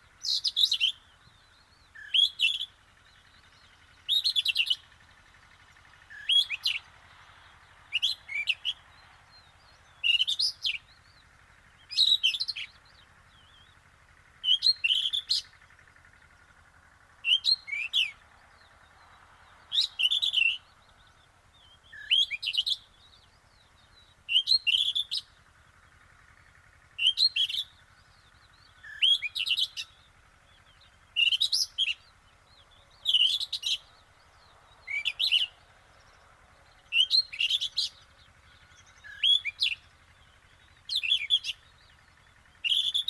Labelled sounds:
Rufous-tailed Scrub Robin (Cercotrichas galactotes)
- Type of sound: song